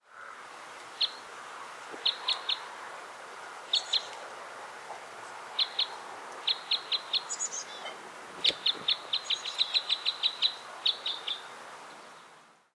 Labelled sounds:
Red Crossbill (Loxia curvirostra)
- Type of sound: flight call
- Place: Logan, Cache County, Utah, United States
- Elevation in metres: 1400
- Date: 2015-06-10 17:05